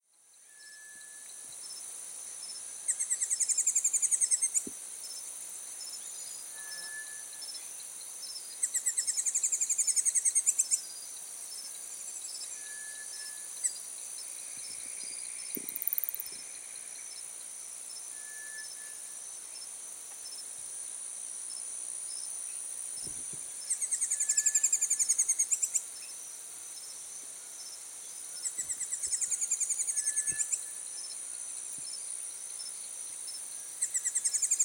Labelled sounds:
Green-tailed Goldenthroat (Polytmus theresiae)
- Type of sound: song
- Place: Piste Eskol, Roura, French Guiana
- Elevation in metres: 10
- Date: 2019-08-22 18:00